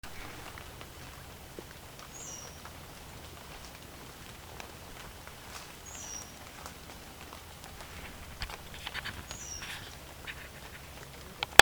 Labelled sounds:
Cundinamarca Antpitta (Grallaria kaestneri)
- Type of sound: song
- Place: FARALLON DE MEDINA, Colombia
- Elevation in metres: 1900
- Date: 2011-10-05 08:00